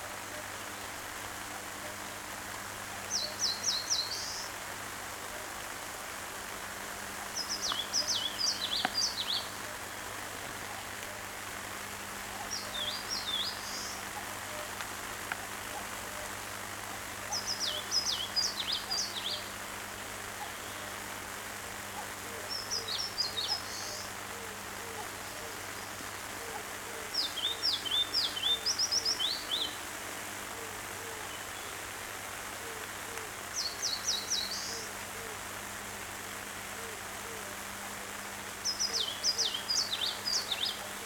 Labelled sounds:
Eastern Crowned Warbler (Phylloscopus coronatus)
- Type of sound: song